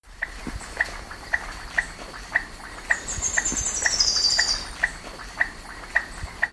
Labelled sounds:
Tepui Whitestart (Myioborus castaneocapilla)
- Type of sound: song
- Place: La Escalera, Bolívar, Venezuela
- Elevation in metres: 1400
- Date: 2015-02-12 00:00